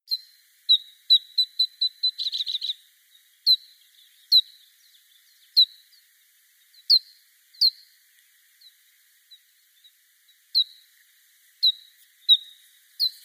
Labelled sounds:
Abert's Towhee (Melozone aberti)
- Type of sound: song
- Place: Laguna Division Conservation Area, Yuma County, Arizona, United States
- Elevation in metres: 50
- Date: 2020-04-24 05:30